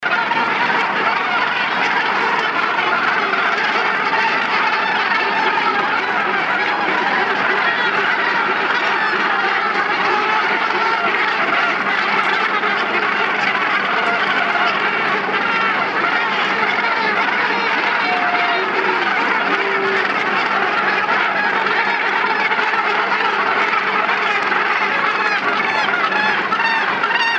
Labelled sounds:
Cape Gannet (Morus capensis)
- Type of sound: colony with thousands calling
- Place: Lambert's Bay, Western Cape, South Africa
- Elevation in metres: 0
- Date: 2019-10-21 12:57